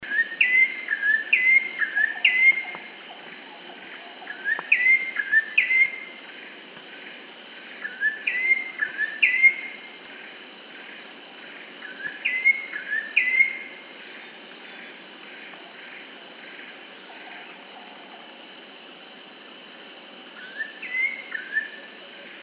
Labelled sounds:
Rufous-tailed Tailorbird (Orthotomus sericeus)
- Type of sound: song
- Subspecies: sericeus
- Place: Kubah National Park, entrance road, Sarawak, Malaysia
- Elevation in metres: 240
- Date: 2014-02-19 10:12